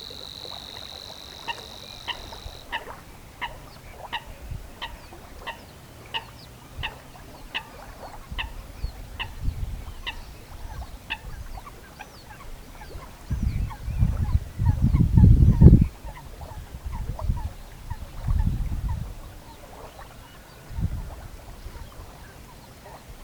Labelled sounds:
Savi's Warbler (Locustella luscinioides)
- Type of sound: song